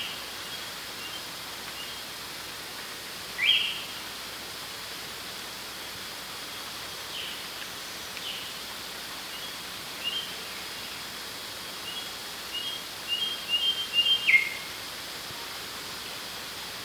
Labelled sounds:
Rusty Whistler (Pachycephala hyperythra)
- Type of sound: song